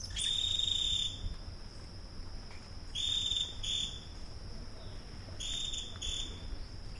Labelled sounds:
Scale-crested Pygmy Tyrant (Lophotriccus pileatus)
- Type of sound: song
- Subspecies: pileatus
- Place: Reserva Forestal El Zarza, track beyond signpost. Provincia de Zamora Chinchipe, Ecuador
- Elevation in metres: 1600
- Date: 2020-02-03 08:50